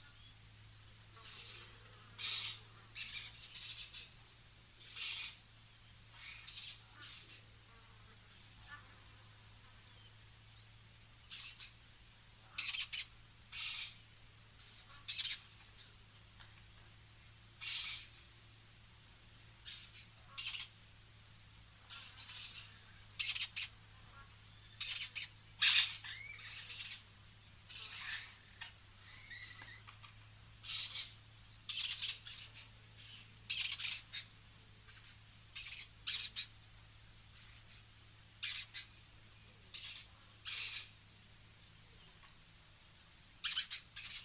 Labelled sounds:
Lesser Kestrel (Falco naumanni)